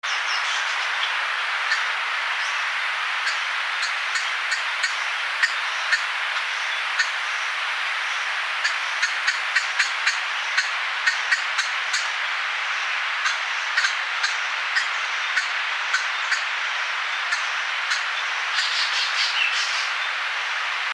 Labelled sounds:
Green Wood Hoopoe (Phoeniculus purpureus)
- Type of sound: call
- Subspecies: purpureus
- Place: Oribi Gorge Nature Reserve, South Africa
- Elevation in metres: 220
- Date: 2010-01-09 7:01